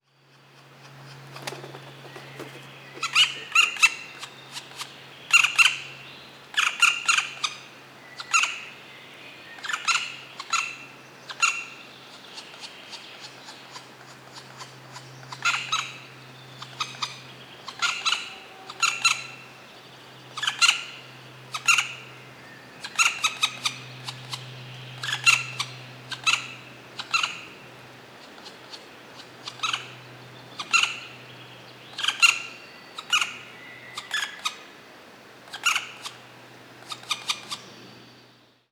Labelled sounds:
Black Woodpecker (Dryocopus martius)
- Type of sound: begging call, call
- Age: nestling
- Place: Tychy, Tychy, Silesian Voivodeship, Poland
- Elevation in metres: 280
- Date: 2023-05-28 12:00
- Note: Bird in the nest hole. Beech wood